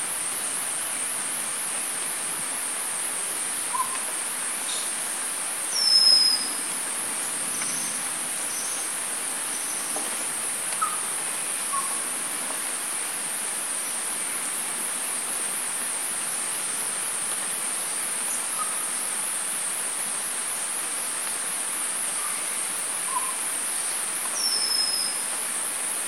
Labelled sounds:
Malayan Whistling Thrush (Myophonus robinsoni)
- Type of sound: call